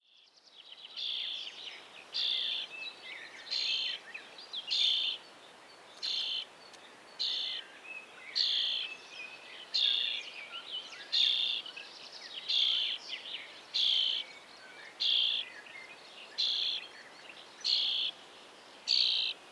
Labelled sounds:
Common Starling (Sturnus vulgaris)
- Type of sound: begging call, call
- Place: Palupõhja, Puhja Parish, Tartu maakond, Estonia
- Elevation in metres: 40
- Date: 2022-05-28 18:30